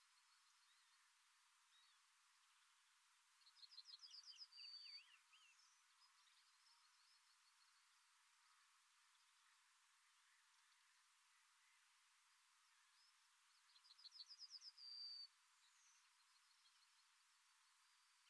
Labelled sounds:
Yellowhammer (Emberiza citrinella)
- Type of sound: song
- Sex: male
- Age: adult
- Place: Pitsford Reservoir -- Scaldwell Bay, United Kingdom
- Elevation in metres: 100
- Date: 2021-02-28 07:55
- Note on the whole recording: Still and sunny with low lying fog